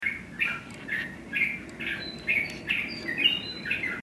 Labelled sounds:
Yellow-vented Bulbul (Pycnonotus goiavier)
- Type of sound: song
- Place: Philippines
- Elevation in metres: 20
- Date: 2014-06-02 06:00